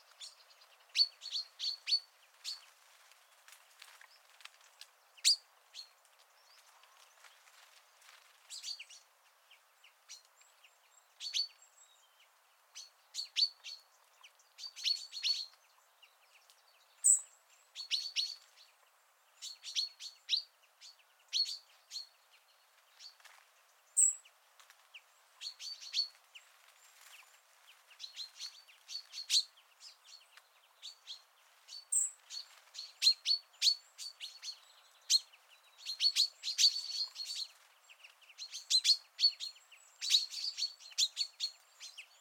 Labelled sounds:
Common Chaffinch (Fringilla coelebs)